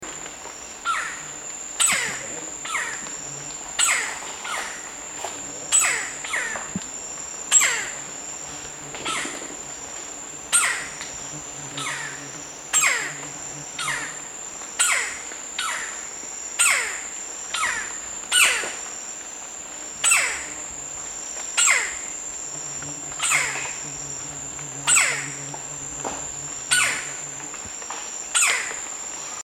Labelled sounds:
Red-necked Woodpecker (Campephilus rubricollis)
- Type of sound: song
- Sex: male
- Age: adult
- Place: PN Virua, Roraima, Brazil
- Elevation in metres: 60
- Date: 2021-10-12 06:30